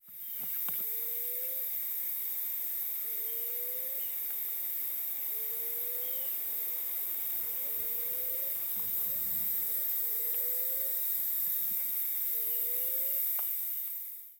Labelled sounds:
Tanna Fruit Dove (Ptilinopus tannensis)
- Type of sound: call
- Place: Lowlipag, Vanuatu
- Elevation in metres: 320
- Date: 2020-10-24 09:00